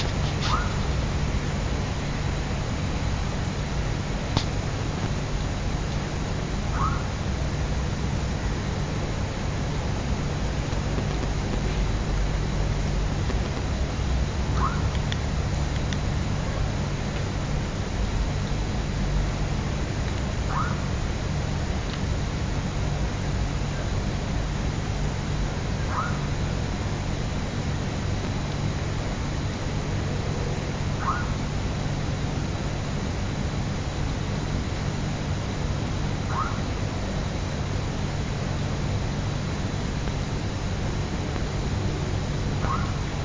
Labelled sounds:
Indian Scops Owl (Otus bakkamoena)
- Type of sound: call
- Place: Indian Institute of Science Bangalore (near Bengaluru), Bangalore Urban, Karnataka, India
- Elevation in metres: 950
- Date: 2015-03-22 00:41